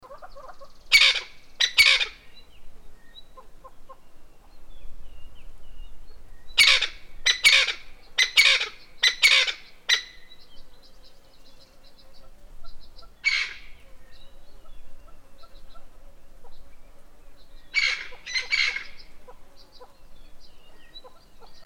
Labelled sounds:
Crested Francolin (Ortygornis sephaena)
- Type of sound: call
- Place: Mmabolela Reserve, Limpopo, South Africa
- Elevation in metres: 750
- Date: 2014-11-22 17:30
- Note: Recorded underneath a Baobab (Adansonia digitata) in arid thornveld savannah. Microphones were left in the savannah for two hours and I was about 1-2km away at the time of recording